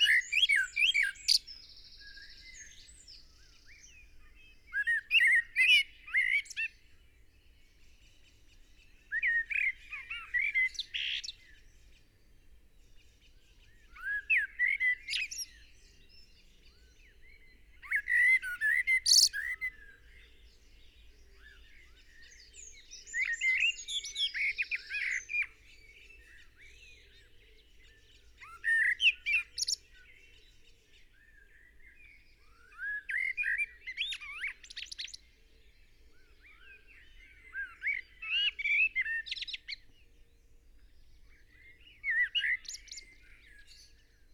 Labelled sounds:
Common Blackbird (Turdus merula)
- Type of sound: song